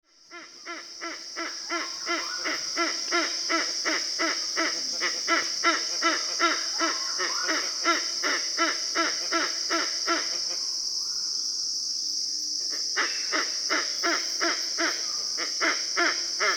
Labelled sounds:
Blyth's Hornbill (Rhyticeros plicatus)
- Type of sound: alarm call
- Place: Waigeo, Raja Ampat Islands, West Papua, Indonesia
- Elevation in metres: 750
- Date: 2014-12-28 07:11